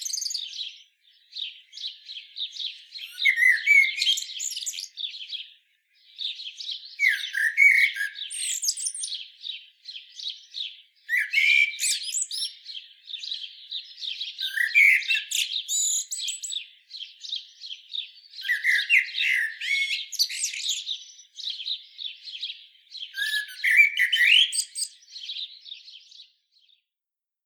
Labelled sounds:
Common Blackbird (Turdus merula)
- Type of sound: song